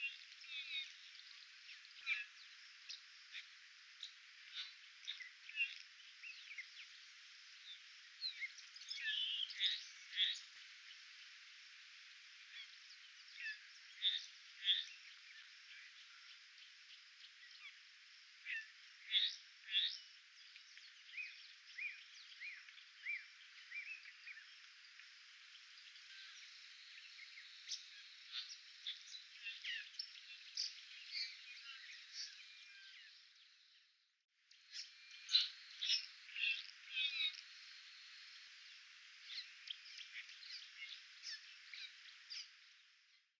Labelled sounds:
Lesser Striped Swallow (Cecropis abyssinica)
- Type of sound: song